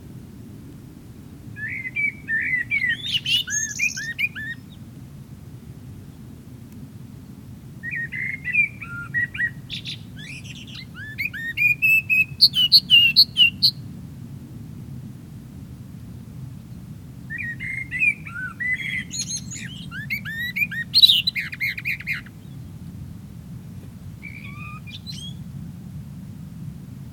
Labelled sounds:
Common Blackbird (Turdus merula)
- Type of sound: song